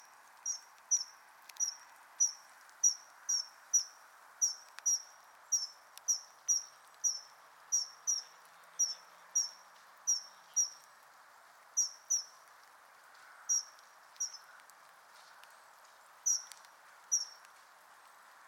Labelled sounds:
Dunnock (Prunella modularis)
- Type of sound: call
- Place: Parque del Agua, Zaragoza, Aragón, Spain
- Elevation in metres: 200
- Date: 2019-11-23 10:00